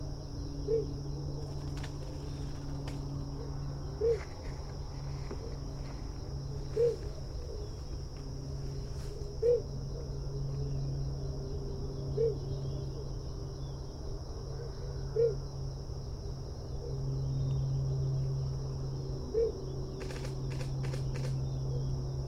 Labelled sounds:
Russet-crowned Motmot (Momotus mexicanus)
- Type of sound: song
- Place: CAmino a los limones Tlayecac Morelos, Mexico
- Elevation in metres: 1400
- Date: 2016-07-13 08:30